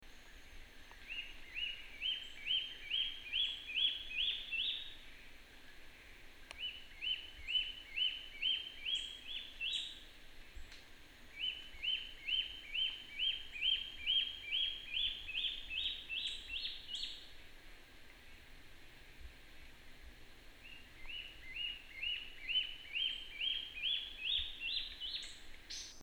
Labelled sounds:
Wing-banded Antbird (Myrmornis torquata)
- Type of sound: song
- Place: Parauapebas, State of Pará- Serra do Carajás-Serra Norte, Brazil
- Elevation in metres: 360
- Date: 2019-04-22 08:00